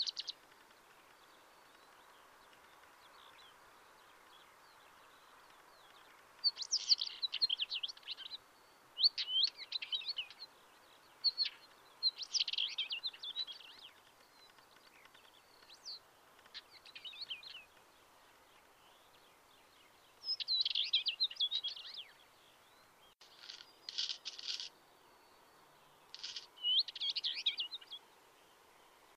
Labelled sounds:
Northern Wheatear (Oenanthe oenanthe)
- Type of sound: song